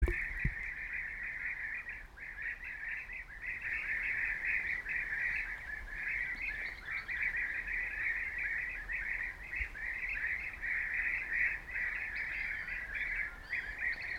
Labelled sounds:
European Bee-eater (Merops apiaster)
- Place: Eğirdir, Eğirdir, Isparta, Turkey
- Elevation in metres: 900
- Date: 2022-09-03 20:00
- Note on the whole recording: A large group of european bee eater was roosting on poplar trees during their migration